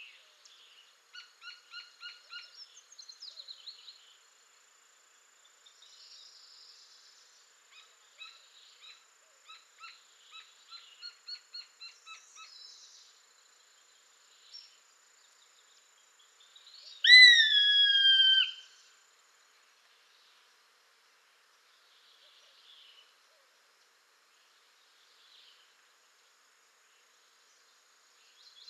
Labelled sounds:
Grey Hawk (Buteo plagiatus)
- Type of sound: call